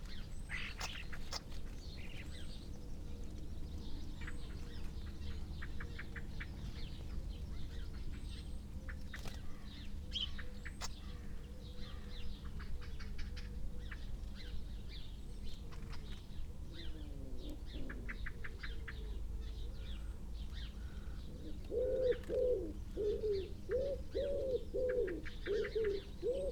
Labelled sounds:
Common Starling (Sturnus vulgaris)